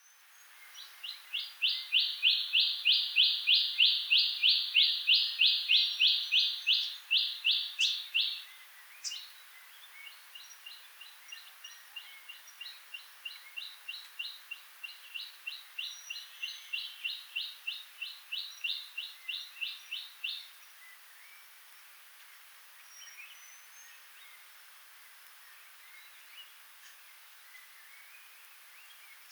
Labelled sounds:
Little Spiderhunter (Arachnothera longirostra)
- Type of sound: call, song
- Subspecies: sordida
- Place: Green Climbers Home, Thakhek, Khammouane, Laos
- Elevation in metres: 220
- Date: 2022-02-25 08:45
- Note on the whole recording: Singing at first and again at 0:51, and a few calls